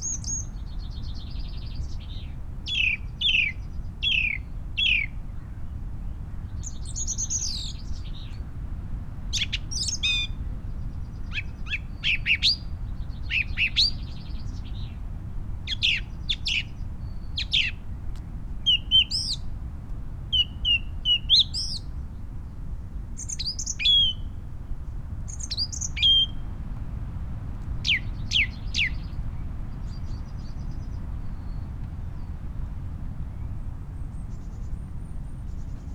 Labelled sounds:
Song Thrush (Turdus philomelos)
- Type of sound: song